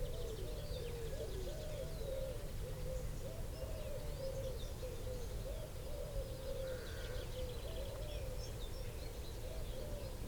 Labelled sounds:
Common Wood Pigeon (Columba palumbus)